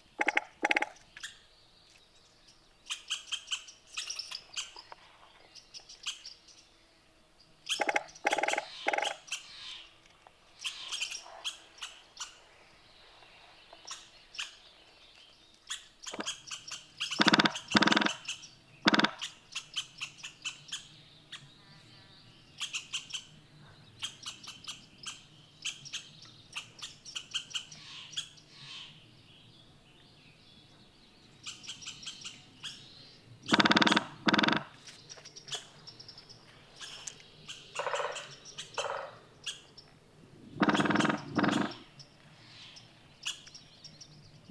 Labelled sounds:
Williamson's Sapsucker (Sphyrapicus thyroideus)
- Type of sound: call